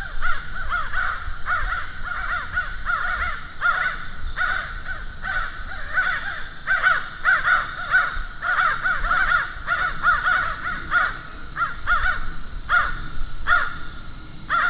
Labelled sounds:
American Crow (Corvus brachyrhynchos)
- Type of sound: call